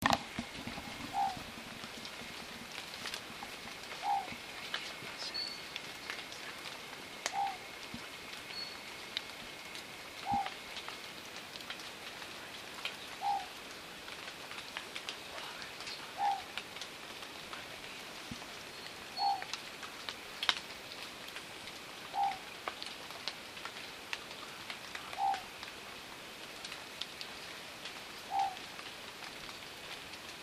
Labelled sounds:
Long-whiskered Owlet (Xenoglaux loweryi)
- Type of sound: song
- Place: ACP Abra Patricia-Alto Nieva, San Martín, Peru
- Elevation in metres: 2300
- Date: 2010-10-20 22:25